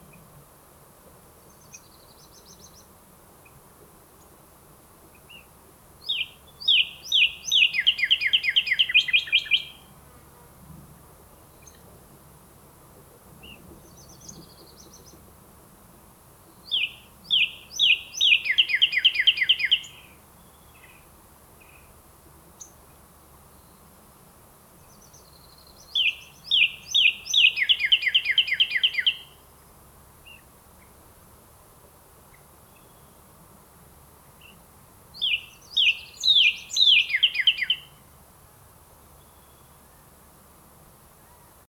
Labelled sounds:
Northern Cardinal (Cardinalis cardinalis)
- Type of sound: song